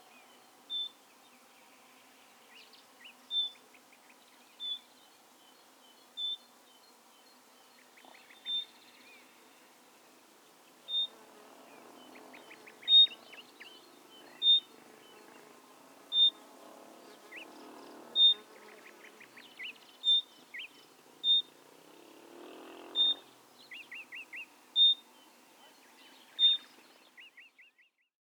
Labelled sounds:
Common Nightingale (Luscinia megarhynchos)
- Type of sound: call